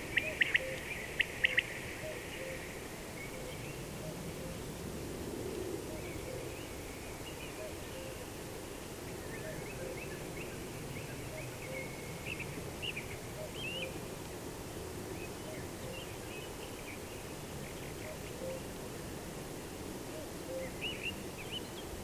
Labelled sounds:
Common Quail (Coturnix coturnix)
- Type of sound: song